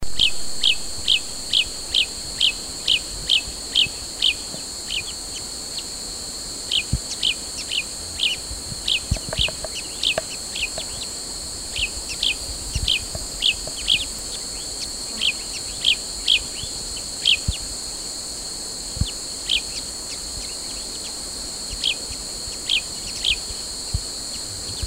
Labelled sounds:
Senegal Eremomela (Eremomela pusilla)
- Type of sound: call, song
- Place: Mole National Park, Ghana
- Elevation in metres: 460
- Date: 2010-03-08 07:30